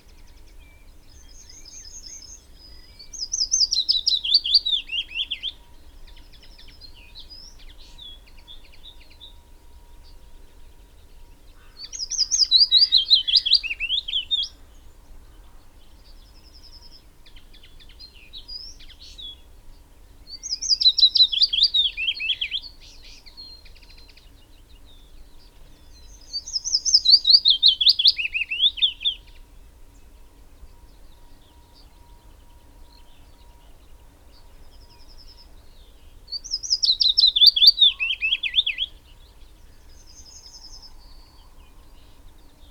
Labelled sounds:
Willow Warbler (Phylloscopus trochilus)
- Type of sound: song